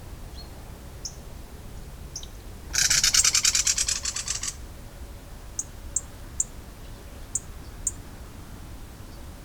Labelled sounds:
Mistle Thrush (Turdus viscivorus)
- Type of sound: call
- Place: Ryedale District (near Helperthorpe), North Yorkshire, England, United Kingdom
- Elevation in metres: 80
- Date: 2014-11-02 07:23